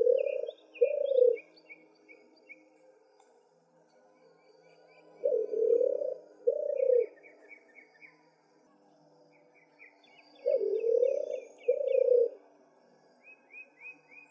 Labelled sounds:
White-crowned Pigeon (Patagioenas leucocephala)
- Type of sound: song